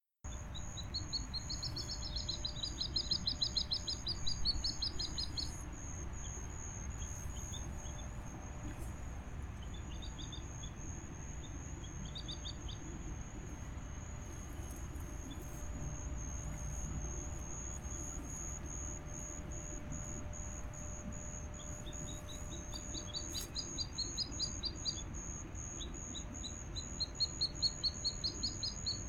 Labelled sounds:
Little Grebe (Tachybaptus ruficollis)
- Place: Tarragonès (near Vilaseca), Tarragona, Cataluña, Spain
- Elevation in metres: 20
- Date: 2020-08-07 09:30
- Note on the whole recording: extremely humid morning; +dB